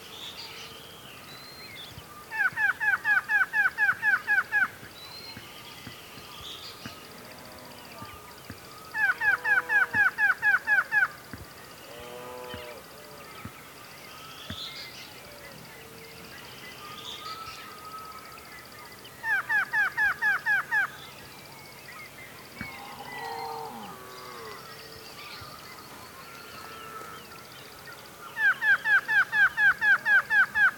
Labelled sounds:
Variable Antshrike (Thamnophilus caerulescens)
- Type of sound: song
- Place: Estancia Garay Cué, San Alfredo, Concepción, Paraguay
- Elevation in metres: 160
- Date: 2014-09-16 06:30